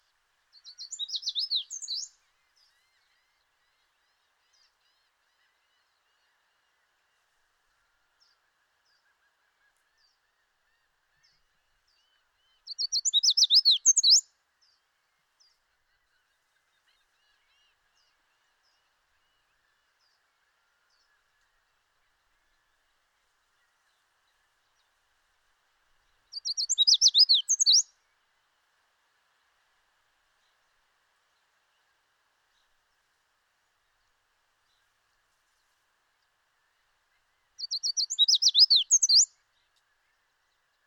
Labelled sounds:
Mangrove Warbler (Setophaga petechia)
- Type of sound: song
- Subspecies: rhizophorae
- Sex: male
- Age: adult
- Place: Salina, Sinaloa, Mexico
- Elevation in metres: 0
- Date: 2020-06-29 09:30